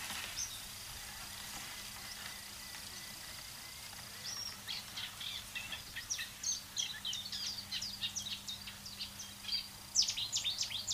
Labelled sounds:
African Reed Warbler (Acrocephalus baeticatus)
- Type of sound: song